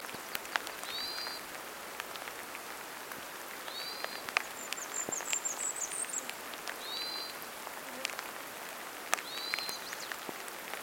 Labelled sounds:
Hermit Thrush (Catharus guttatus)
- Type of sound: call
- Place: Algonquin Highlands, Haliburton County, Ontario, Canada
- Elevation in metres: 400
- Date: 2015-06-11 09:30
- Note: Calling from spruce bog along side road and creek